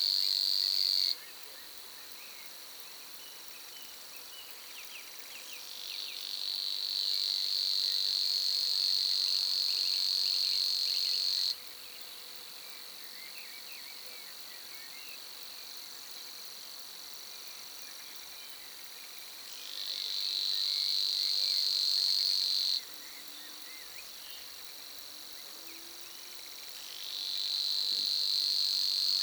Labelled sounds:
Savi's Warbler (Locustella luscinioides)